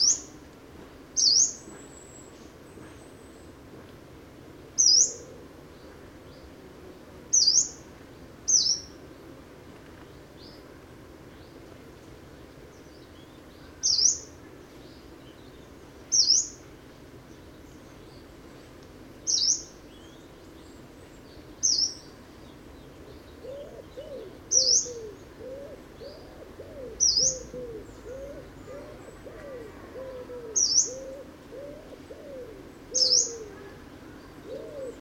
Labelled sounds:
Yellow-browed Warbler (Phylloscopus inornatus)
- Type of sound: call